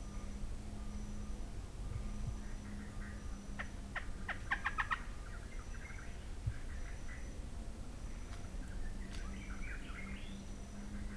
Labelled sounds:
Western Nicator (Nicator chloris)